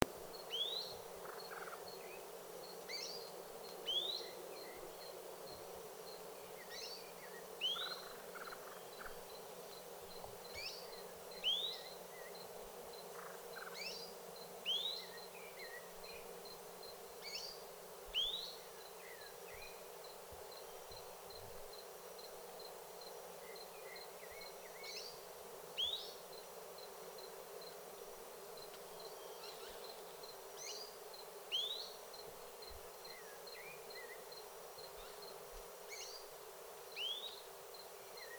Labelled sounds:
Ochre-cheeked Spinetail (Synallaxis scutata)
- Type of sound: call
- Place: Alagoinhas, Bahia, Brazil
- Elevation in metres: 150
- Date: 2014-03-20 08:30
- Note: FCF 0826 - Fonoteca Casa da Floresta